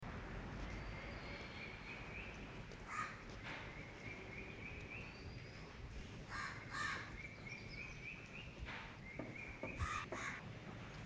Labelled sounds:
Fork-tailed Drongo-Cuckoo (Surniculus dicruroides)
- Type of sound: song
- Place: Porvorim, Bardez (near Penha de França), North Goa, Goa, India
- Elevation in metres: 20
- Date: 2016-06-18 09:15